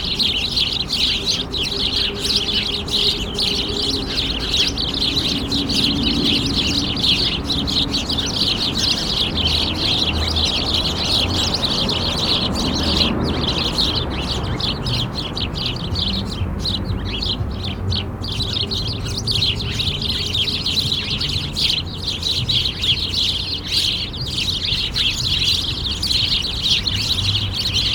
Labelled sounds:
House Sparrow (Passer domesticus)
- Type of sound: choral singing